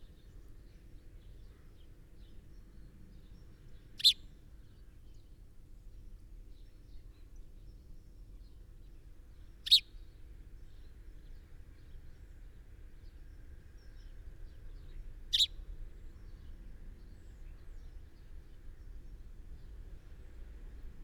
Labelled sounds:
Eurasian Tree Sparrow (Passer montanus)
- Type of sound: call